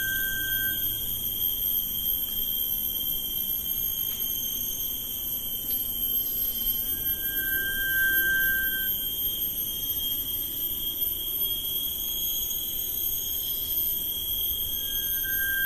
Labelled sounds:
Rail-babbler (Eupetes macrocerus)